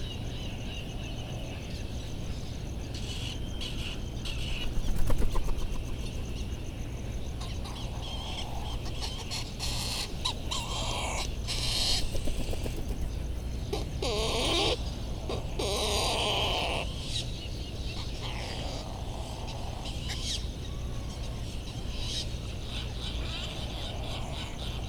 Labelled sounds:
Bonin Petrel (Pterodroma hypoleuca)